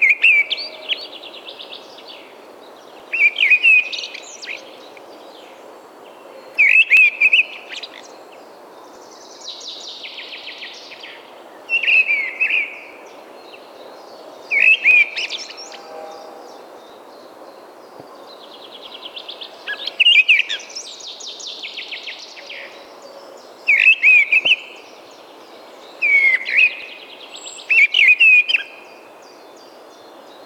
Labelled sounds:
Mistle Thrush (Turdus viscivorus)
- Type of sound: song